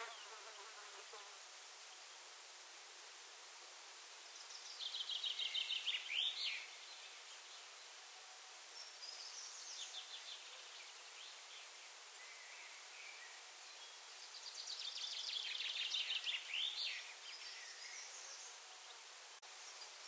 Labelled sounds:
Common Redstart (Phoenicurus phoenicurus)